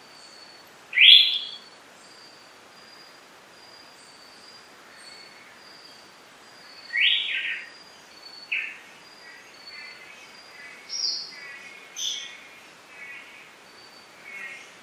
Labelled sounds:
Blue-backed Manakin (Chiroxiphia pareola)
- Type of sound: call, song
- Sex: male
- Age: adult
- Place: ESEC de Murici, Murici-AL, Alagoas, Brazil
- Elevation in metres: 600
- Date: 2022-01-11 6:47